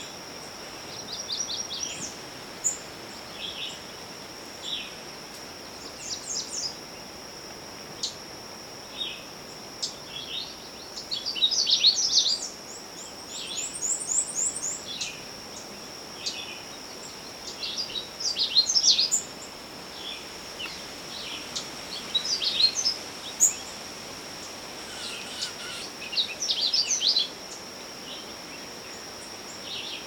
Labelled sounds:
Canada Warbler (Cardellina canadensis)
- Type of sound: song